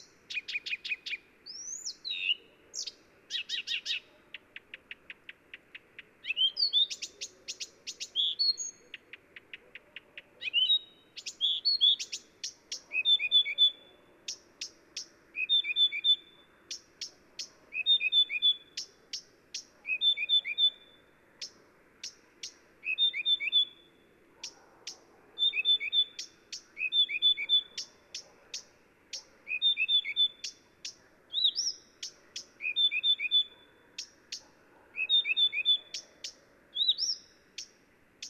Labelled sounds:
Blyth's Reed Warbler (Acrocephalus dumetorum)
- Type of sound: song